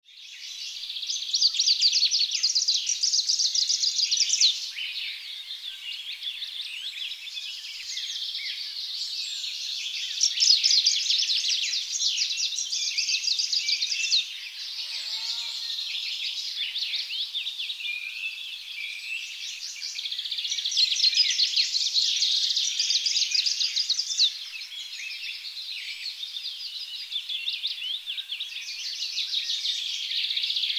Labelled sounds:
Greenish Warbler (Phylloscopus trochiloides)
- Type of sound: song
- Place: Södra Greda, Öland, Sweden
- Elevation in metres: 0
- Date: 1980-06-10 00:00